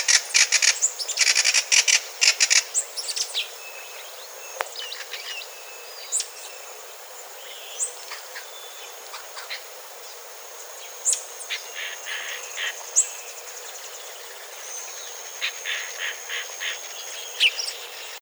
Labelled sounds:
Band-backed Wren (Campylorhynchus zonatus)